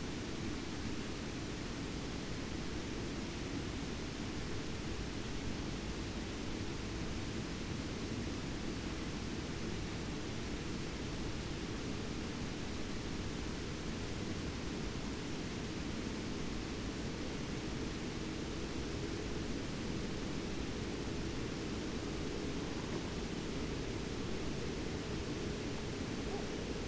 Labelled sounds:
Tawny Owl (Strix aluco)
- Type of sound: song